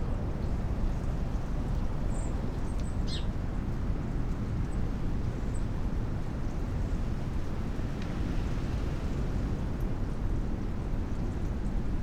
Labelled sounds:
Eurasian Tree Sparrow (Passer montanus)